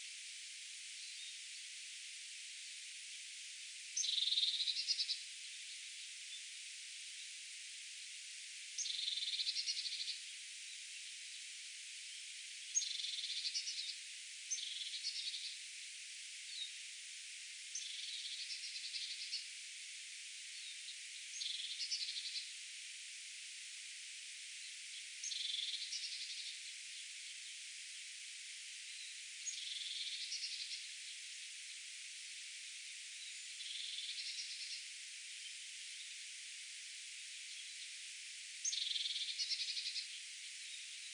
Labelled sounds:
Eurasian Blue Tit (Cyanistes caeruleus)
- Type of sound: alarm call